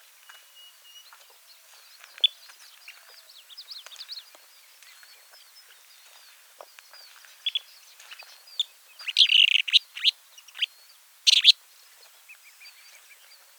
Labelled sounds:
Wilson's Plover (Charadrius wilsonia)
- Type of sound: call, song
- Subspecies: beldingi
- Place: Paredones, Ahome, Sinaloa, Mexico
- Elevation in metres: 0
- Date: 2020-04-26 08:00